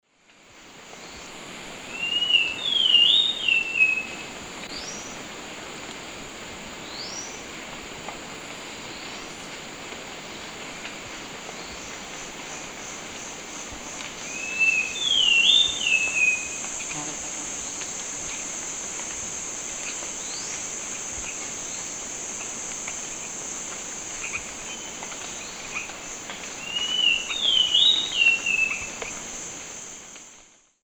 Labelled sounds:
Foothill Schiffornis (Schiffornis aenea)
- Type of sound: song
- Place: Napo: km 11.6 Narupa-Loreto road, Ecuador
- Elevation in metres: 1300
- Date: 1999-06-08